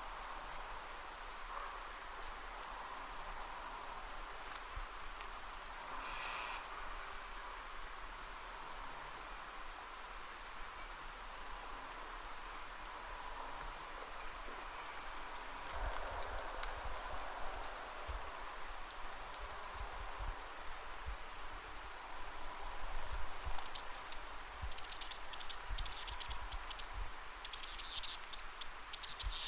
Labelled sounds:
MacGillivray's Warbler (Geothlypis tolmiei)